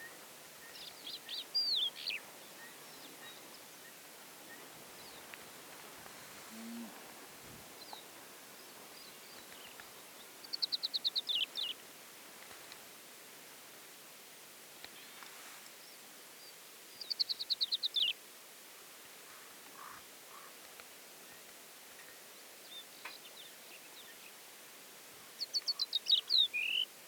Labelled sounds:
Red-capped Lark (Calandrella cinerea)
- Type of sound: song